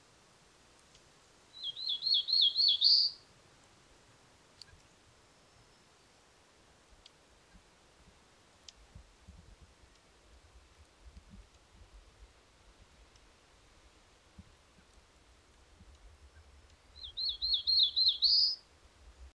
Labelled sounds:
Black-throated Blue Warbler (Setophaga caerulescens)
- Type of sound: song